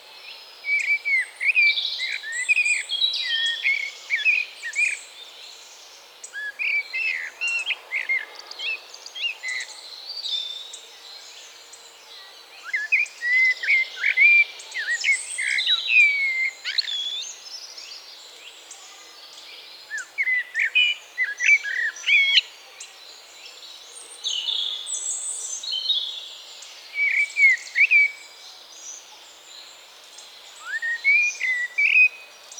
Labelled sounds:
Common Blackbird (Turdus merula)
- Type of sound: subsong